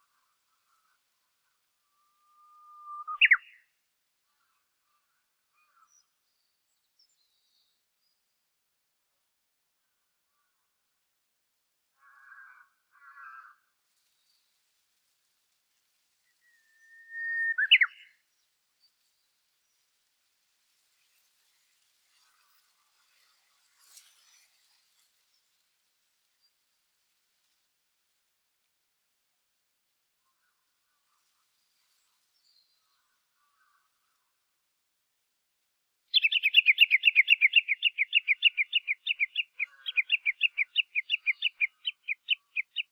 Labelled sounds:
Japanese Bush Warbler (Horornis diphone)
- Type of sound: song